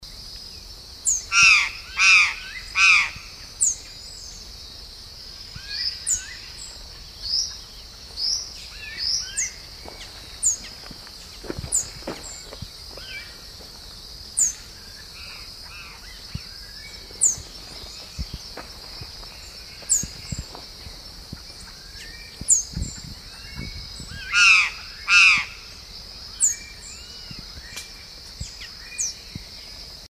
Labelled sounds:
Curl-crested Jay (Cyanocorax cristatellus)
- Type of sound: song
- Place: Posse dos Coqueiros - Areal - RJ, Brazil
- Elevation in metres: 600
- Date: 2007-12-01 09:00